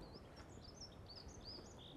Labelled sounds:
Dunnock (Prunella modularis)
- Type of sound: song
- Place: Myslivka, Dolyns'kyi district, Ivano-Frankivsk Oblast, Ukraine
- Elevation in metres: 1400
- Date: 2023-04-29 15:00